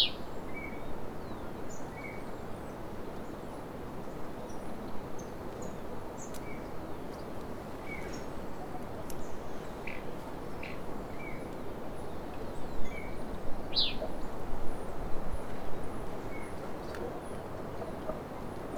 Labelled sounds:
Mountain Elaenia (Elaenia frantzii)
- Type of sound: song